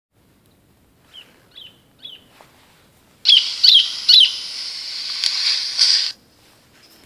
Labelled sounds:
Orange-breasted Thornbird (Phacellodomus ferrugineigula)
- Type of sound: call
- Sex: male
- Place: Iracemápolis, Iracemápolis, São Paulo, Brazil
- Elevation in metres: 600
- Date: 2016-08-17 10:00